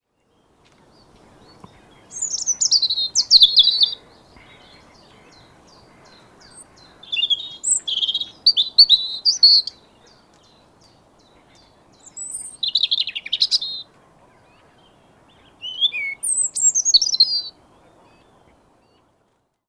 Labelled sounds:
European Robin (Erithacus rubecula)
- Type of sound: song
- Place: Great Britain (near Sully), Vale of Glamorgan, Wales, United Kingdom
- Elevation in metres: 10
- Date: 2021-03-20 09:16